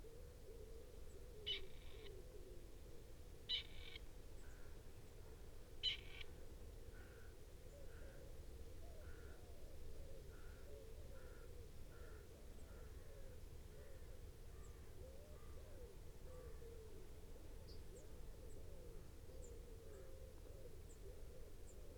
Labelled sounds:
Grey Partridge (Perdix perdix)
- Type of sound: call
- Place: Ryedale District (near Helperthorpe), North Yorkshire, England, United Kingdom
- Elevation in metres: 80
- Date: 2015-09-06 07:24